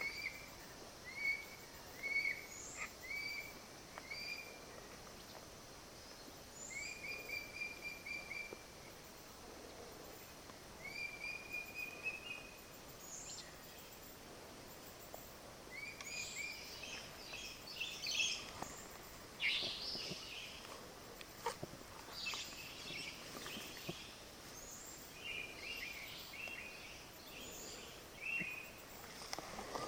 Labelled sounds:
Yellow-bibbed Lory (Lorius chlorocercus)